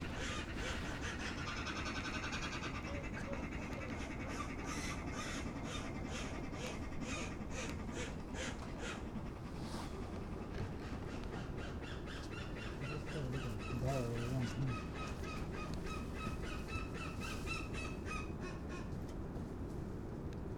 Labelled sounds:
Westland Petrel (Procellaria westlandica)
- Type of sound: call, song
- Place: Barrytown, Buller District, West Coast, New Zealand
- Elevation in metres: 10
- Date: 2015-04-08 19:00